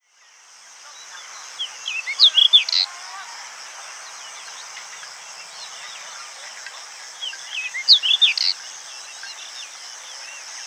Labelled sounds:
Pied Bush Chat (Saxicola caprata)
- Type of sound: song
- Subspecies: burmanicus
- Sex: male
- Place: Wat Yai Paddyfields, Wiang Kaen District, Chiang Rai, Thailand
- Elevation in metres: 360
- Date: 2023-02-02 18:23
- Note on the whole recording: Post-harvest the males are displaying and defending territories across the landscape